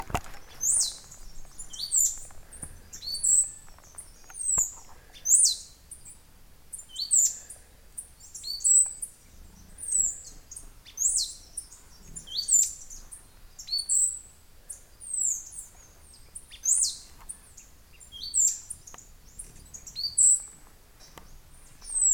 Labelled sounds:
Grey-browed Brushfinch (Arremon assimilis)
- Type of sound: song
- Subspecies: nigrifrons
- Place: Loja, Ecuador
- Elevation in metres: 1700
- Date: 2014-02-12 10:00